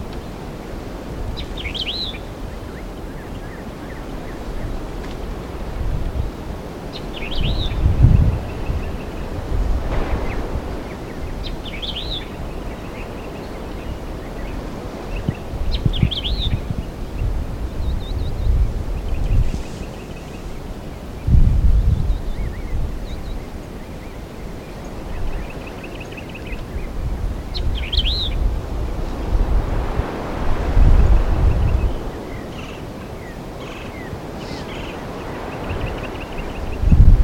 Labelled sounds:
White-eyed Vireo (Vireo griseus)
- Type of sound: song